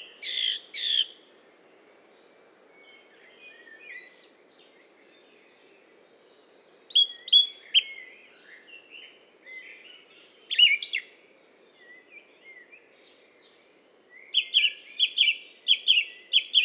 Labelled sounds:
Song Thrush (Turdus philomelos)
- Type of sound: song